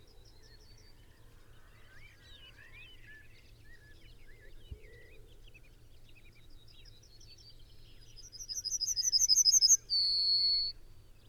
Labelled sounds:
Yellowhammer (Emberiza citrinella)
- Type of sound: song